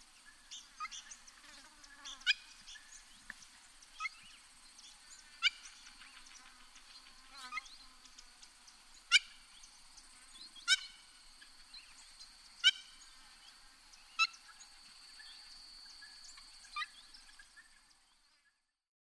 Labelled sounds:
Hamerkop (Scopus umbretta)
- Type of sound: call